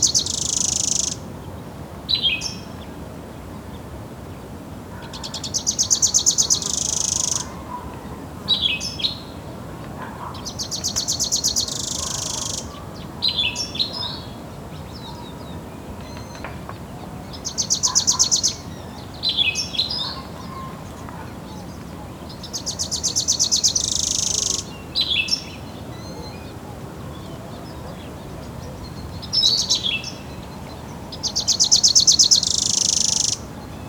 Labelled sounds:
Rufous-capped Warbler (Basileuterus rufifrons)
- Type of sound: song